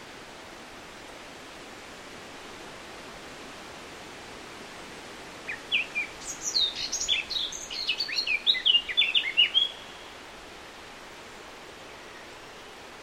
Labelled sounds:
Eurasian Blackcap (Sylvia atricapilla)
- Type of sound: song